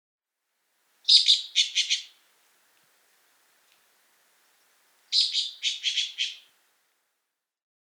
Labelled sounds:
Yellow-billed Blue Magpie (Urocissa flavirostris)
- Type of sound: call
- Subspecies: flavirostris
- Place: Lower Yadong, Rikaze Shi, Xizang Zizhiqu, China
- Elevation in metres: 3200
- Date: 2020-10-14 8:30